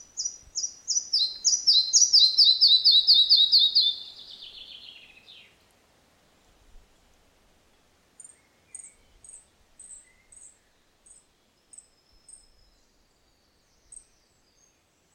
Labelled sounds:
Red-breasted Flycatcher (Ficedula parva)
- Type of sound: song